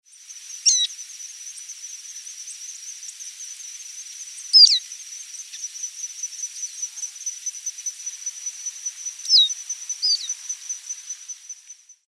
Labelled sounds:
Dark-throated Seedeater (Sporophila ruficollis)
- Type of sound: de Mayo, Buenos Aires ? song
- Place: Puente Barral, Argentina
- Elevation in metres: 25
- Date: 2006-04-02